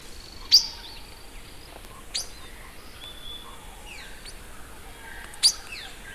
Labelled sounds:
Orinoco Saltator (Saltator orenocensis)
- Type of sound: call
- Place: Guadeloupe area, Lara, Venezuela
- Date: 2000-07-22 09:00
- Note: ID certainty 100%. (Archiv. tape 111 side A track 37 seq. A)